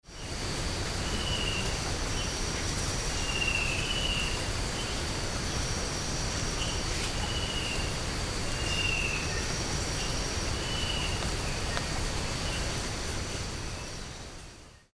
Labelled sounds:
Chestnut-breasted Cuckoo (Cacomantis castaneiventris)
- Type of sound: song
- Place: Baia River headwaters, Southern Highlands Province, Papua New Guinea
- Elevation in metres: 1400
- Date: 2008-02-08 9:00